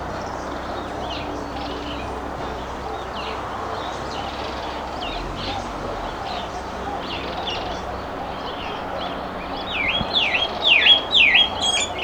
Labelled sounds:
Karoo Thrush (Turdus smithi)
- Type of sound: song